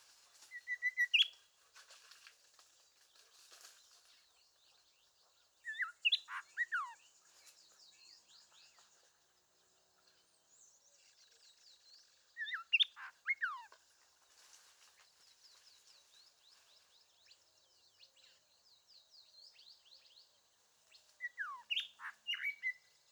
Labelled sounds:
Blue Mockingbird (Melanotis caerulescens)
- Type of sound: song
- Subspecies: caerulescens
- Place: San Pablo Etla, San Pablo Etla, Oaxaca, Mexico
- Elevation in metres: 1700
- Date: 2021-08-11 08:30